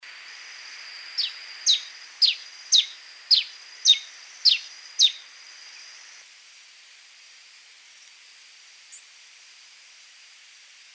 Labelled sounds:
Red Pileated Finch (Coryphospingus cucullatus)